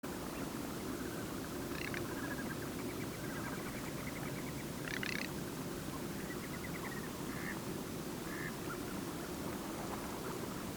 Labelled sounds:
Garganey (Spatula querquedula)
- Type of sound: call
- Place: Sibirtsevo, Chernigovskiy rayon, Primorskiy kray, Russian Federation
- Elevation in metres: 70
- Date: 2015-04-24 07:30